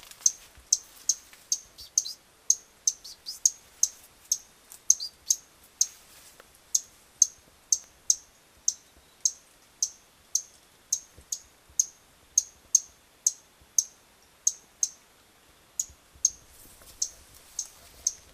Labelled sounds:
Tropical Parula (Setophaga pitiayumi)
- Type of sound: alarm call
- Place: Arroyo Tatutí y Ruta Prov. 1, Dpto. Federación, Entre Ríos, Argentina
- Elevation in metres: 70
- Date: 2009-06-09 13:35
- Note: Male in gallery forest. S30°27'54.71' - W58°12'50.92'